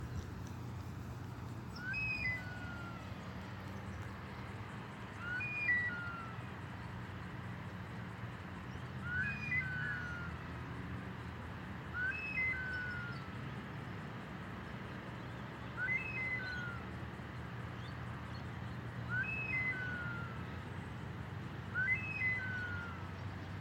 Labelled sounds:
Bush Stone-curlew (Burhinus grallarius)
- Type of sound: song
- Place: Aspley, Brisbane City, Queensland, Australia
- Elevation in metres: 30
- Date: 2020-02-20 06:07
- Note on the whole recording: Bird was on the small size so possibly a subadult; recording edited to reduce nearby highway noise